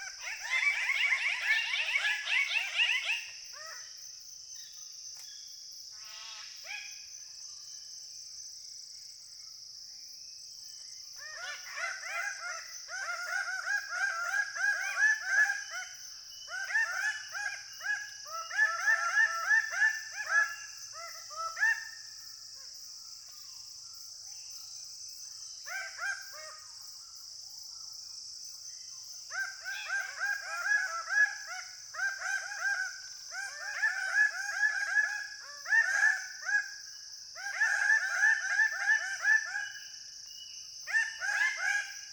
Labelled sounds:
Red Bird-of-paradise (Paradisaea rubra)
- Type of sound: song